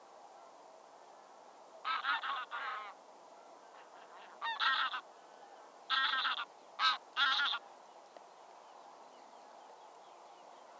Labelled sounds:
Greylag Goose (Anser anser)
- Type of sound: call
- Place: Degernäs, Umeå, Västerbottens län, Sweden
- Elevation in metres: 10
- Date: 2018-10-04 12:00